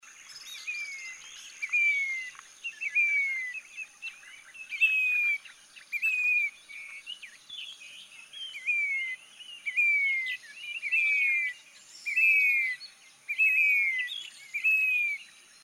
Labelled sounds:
Grey-bellied Cuckoo (Cacomantis passerinus)
- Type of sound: call, song
- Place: Pale-Velsao, Goa, India
- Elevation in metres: 10
- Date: 2015-07-04 07:30
- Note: A pair of birds were calling from same tree